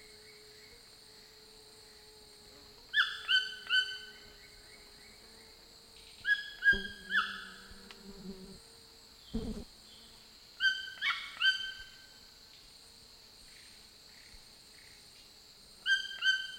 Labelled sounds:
White-throated Toucan (Ramphastos tucanus)